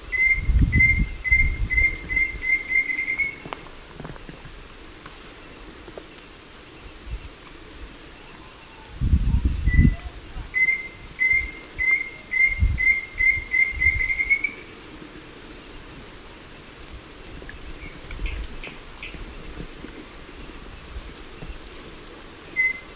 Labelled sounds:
Chestnut-naped Antpitta (Grallaria nuchalis)
- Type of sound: song